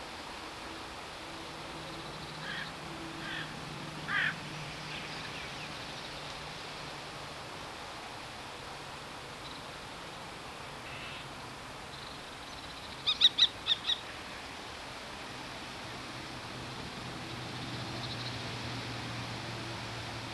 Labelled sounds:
Common Kestrel (Falco tinnunculus)
- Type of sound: call